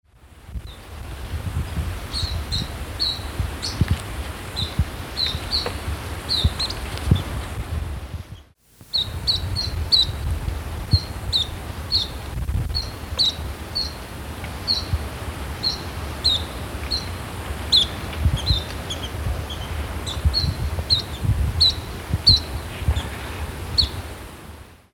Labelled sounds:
Orange-banded Flycatcher (Nephelomyias lintoni)
- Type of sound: call
- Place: Loja: Bosque Protegido Huashapamba, Ecuador
- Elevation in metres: 2600
- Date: 2000-02-06 12:00